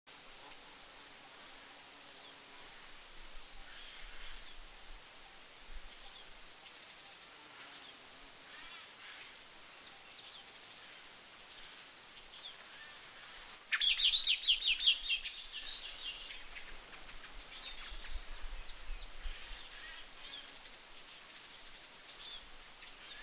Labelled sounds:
Eurasian Siskin (Spinus spinus)
- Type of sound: call, flight call
- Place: cortijo los quejigares, sierra de las nieves, málaga, andalucía, Spain
- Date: 2016-01-13